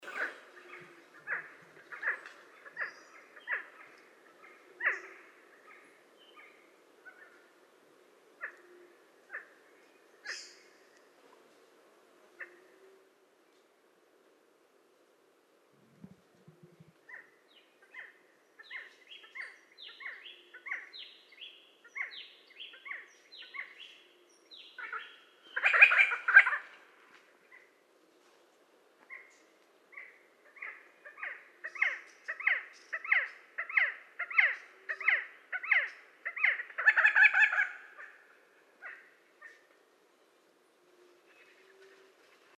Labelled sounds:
Resplendent Quetzal (Pharomachrus mocinno)
- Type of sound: call
- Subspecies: mocinno
- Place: Campamento El Triunfo, Chiapas, Mexico
- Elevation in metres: 1900
- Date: 2015-03-25 15:43
- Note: about 2/3 height in primary forest, three birds, including an adult male; went silent after this; loudest in second half